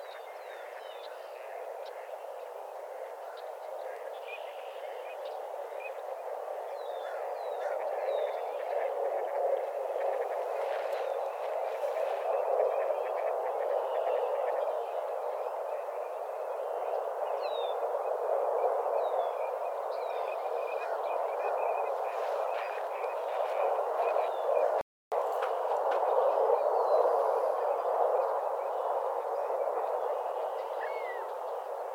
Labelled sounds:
Green-winged Teal (Anas carolinensis)
- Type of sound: call